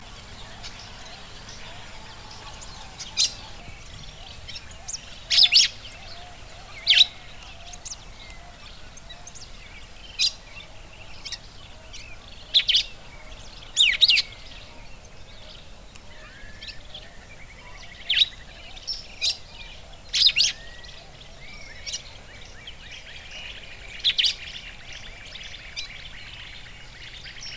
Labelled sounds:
Red-cowled Cardinal (Paroaria dominicana)
- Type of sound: call
- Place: Petrolina area, Pernambuco, Brazil
- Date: 2004-01-27 06:00
- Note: ID certainty 100%. (Archiv. tape 302 side B track 2 seq. B)